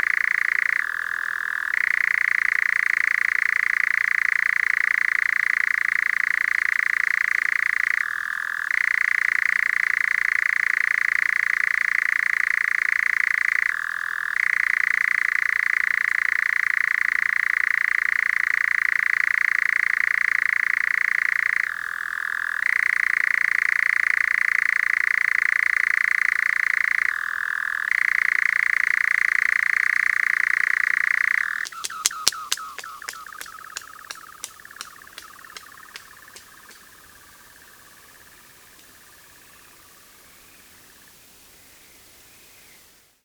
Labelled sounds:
European Nightjar (Caprimulgus europaeus)
- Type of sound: song